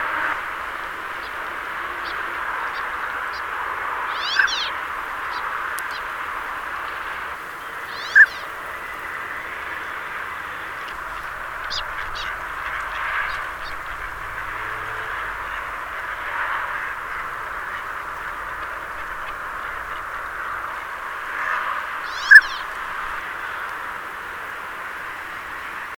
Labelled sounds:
Northern Pintail (Anas acuta)